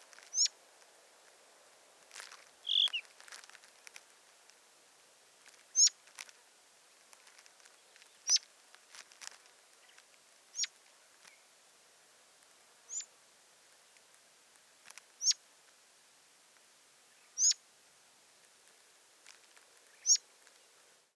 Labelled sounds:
Rufous-tailed Scrub Robin (Cercotrichas galactotes)
- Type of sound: call
- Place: Sukaity, Karmana tumani, Navoiy viloyati, Uzbekistan
- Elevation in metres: 320
- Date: 2021-06-06 06:00